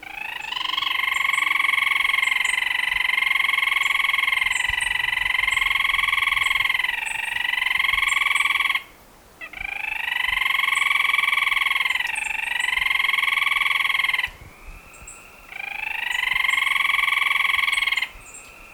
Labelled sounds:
Pale-bellied Tapaculo (Scytalopus griseicollis)